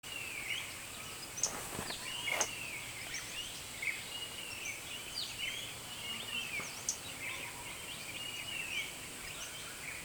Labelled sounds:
Ashy Drongo (Dicrurus leucophaeus)
- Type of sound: call
- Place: Tatkon, Yamethin, Naypyidaw Union Territory, Myanmar
- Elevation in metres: 440
- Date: 2015-10-27 08:30